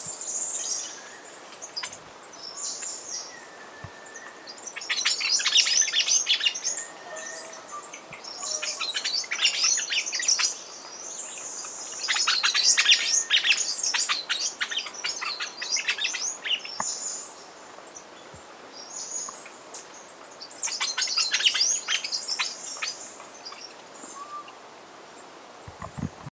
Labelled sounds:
Yellow-green Brushfinch (Atlapetes luteoviridis)
- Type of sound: song